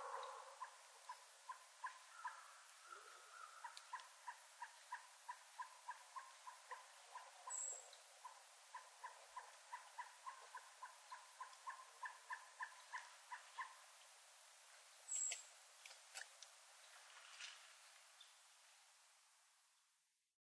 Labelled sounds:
Pileated Woodpecker (Dryocopus pileatus)